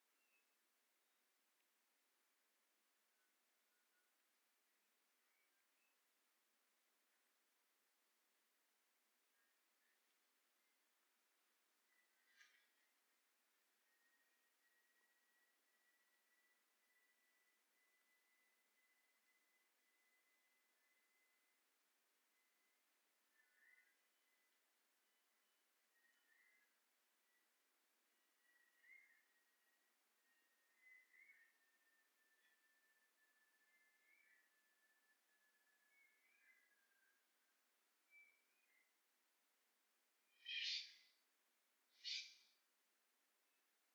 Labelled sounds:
Golden Pheasant (Chrysolophus pictus)
- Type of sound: call